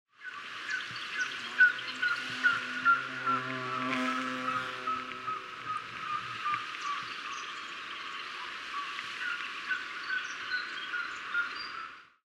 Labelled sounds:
Red-legged Seriema (Cariama cristata)
- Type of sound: song
- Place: Santa Laura pass, Salta, Argentina
- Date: 2013-10-16 11:00